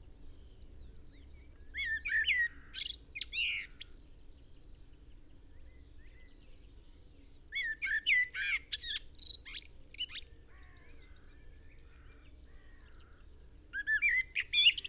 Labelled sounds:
Common Blackbird (Turdus merula)
- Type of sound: song